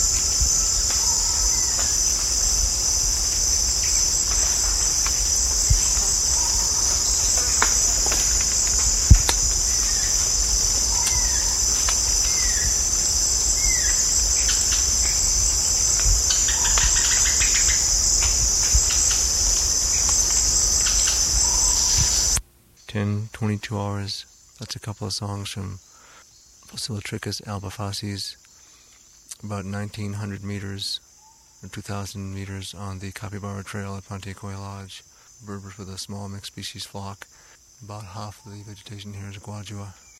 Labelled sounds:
White-cheeked Tody-Flycatcher (Poecilotriccus albifacies)
- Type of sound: song